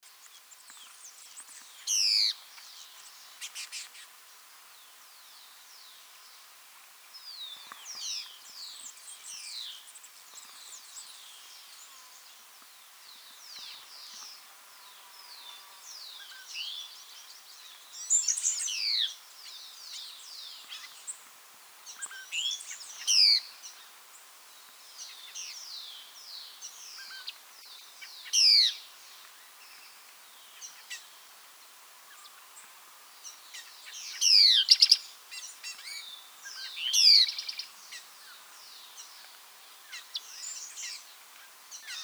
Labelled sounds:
Black-and-white Seedeater (Sporophila luctuosa)
- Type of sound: song
- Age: adult
- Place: Manaure, Cesar, Colombia
- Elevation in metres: 2200
- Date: 2022-11-12 08:56